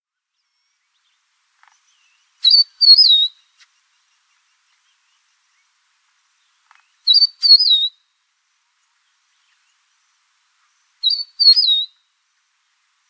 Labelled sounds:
Rufous-naped Lark (Mirafra africana)
- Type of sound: song
- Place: Shaw Park, Bathurst District, Eastern Cape, South Africa
- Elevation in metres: 70
- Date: 2017-01-14 06:15
- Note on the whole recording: Bird calling and wing-clapping on the edge of a cultivated field